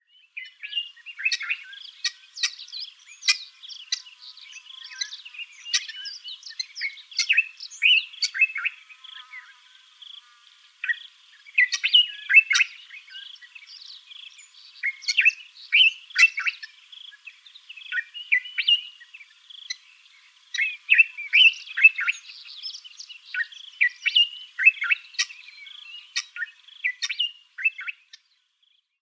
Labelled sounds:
Helmeted Guineafowl (Numida meleagris)
- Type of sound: call
- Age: adult
- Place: Maquassi Hills Local Municipality, Southern DC, North West, South Africa
- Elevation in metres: 1400
- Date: 2020-12-18 05:00
- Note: Calling from tall grass in open field. Making single note calls, perhaps early morning contact calls